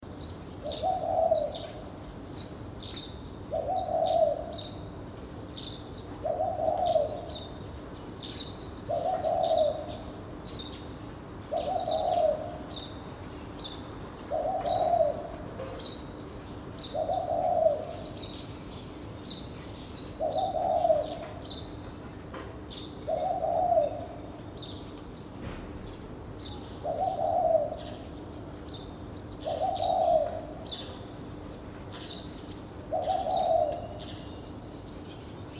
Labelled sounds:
Spotted Dove (Spilopelia chinensis)
- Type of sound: song
- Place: Beijing, Bei Jing Shi, China
- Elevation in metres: 50
- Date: 2022-05-21 06:30